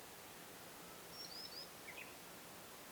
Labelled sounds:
Common Sandpiper (Actitis hypoleucos)
- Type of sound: nocturnal flight call
- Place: Vescovato, Haute-Corse, Corse, France
- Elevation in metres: 50
- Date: 2020-04-13 23:30